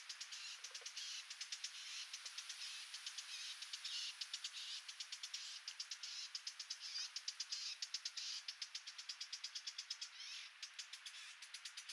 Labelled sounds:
Eurasian Blackcap (Sylvia atricapilla)